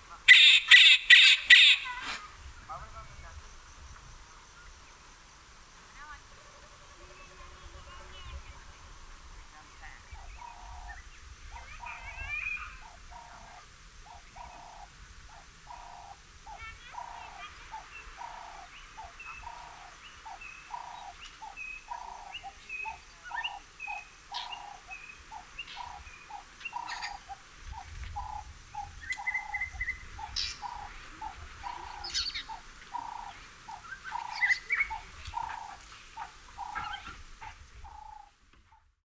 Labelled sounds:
Black-lored Babbler (Turdoides sharpei)
- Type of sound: call